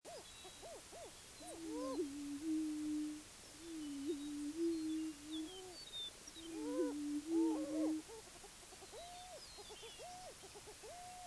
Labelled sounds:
Greater Prairie Chicken (Tympanuchus cupido)
- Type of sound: song
- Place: Taber (near Rockville), St. Clair County, Missouri, United States
- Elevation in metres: 240
- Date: 2013-03-28 06:30
- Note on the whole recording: Recorded with Autonomous Recording Unit. Wildlife Acoustics SM2. Plus or minus 50 there are only about 100 Greater Prairie-chickens remaining in Missouri. This is largely due to the fact that Missouri has less than 1/2 of 1% of the original tall-grass prairie remaining. Risk of disturbing birds and difficulty in recording from a blind, left me to using and ARU. These worked great on the leks